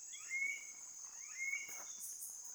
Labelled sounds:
Red-billed Woodcreeper (Hylexetastes perrotii)
- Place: Manaus, Amazonas, Brazil
- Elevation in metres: 80
- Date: 2020-12-23 06:00